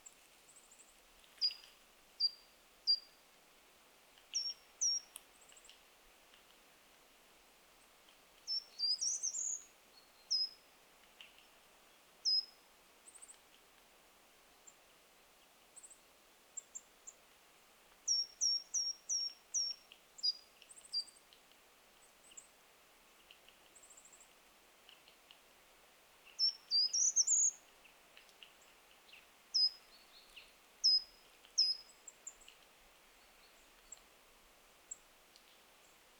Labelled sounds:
Short-toed Treecreeper (Certhia brachydactyla)